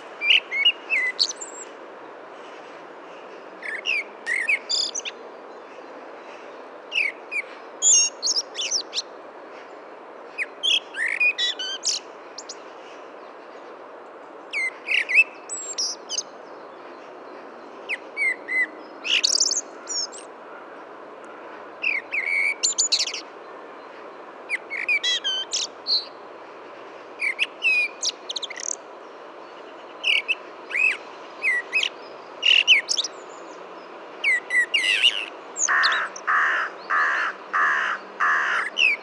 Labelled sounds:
Common Blackbird (Turdus merula)
- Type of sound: song